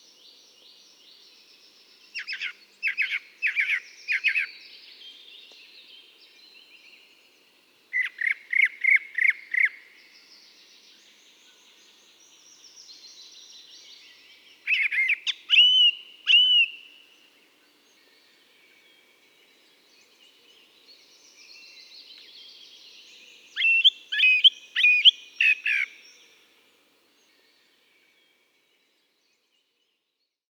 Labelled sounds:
Song Thrush (Turdus philomelos)
- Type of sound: song